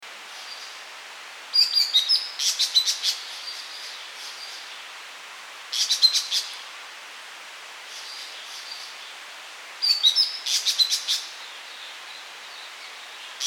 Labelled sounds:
Common Square-tailed Drongo (Dicrurus ludwigii)
- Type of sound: song
- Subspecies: tephrogaster
- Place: Zomba Botanic Gardens area, Zomba, Southern Region, Malawi
- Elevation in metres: 1000
- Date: 2015-12-09 10:24
- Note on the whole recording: Same bird as XC365933